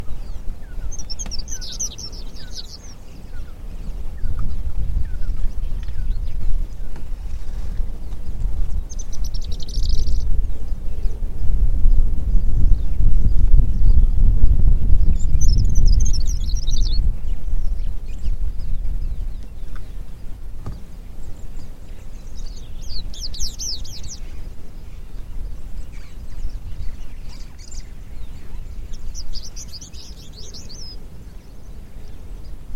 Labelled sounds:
Somali Short-toed Lark (Alaudala somalica)
- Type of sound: song
- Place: Buffalo Springs and Samburu Reserves, Isiolo, Kenya
- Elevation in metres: 850
- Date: 2015-04-04 10:30